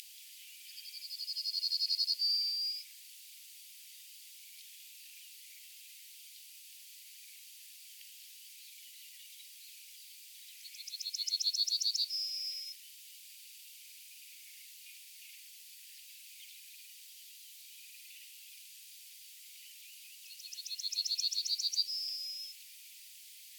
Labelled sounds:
Yellowhammer (Emberiza citrinella)
- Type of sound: song
- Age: adult
- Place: Ger, Pyrénées-Atlantiques, Aquitaine, France
- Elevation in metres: 420
- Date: 2021-05-09 09:30